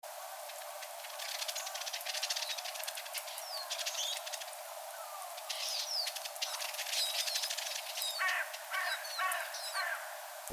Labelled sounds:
Eurasian Siskin (Spinus spinus)
- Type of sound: call
- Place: Urzhumka, Zvenigovsky District, Mari El Republic, Russian Federation
- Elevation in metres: 60
- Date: 2014-03-30 10:00